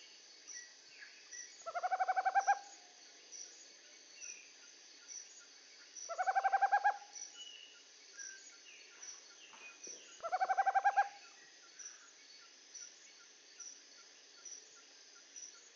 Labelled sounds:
Tropical Screech Owl (Megascops choliba)
- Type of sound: song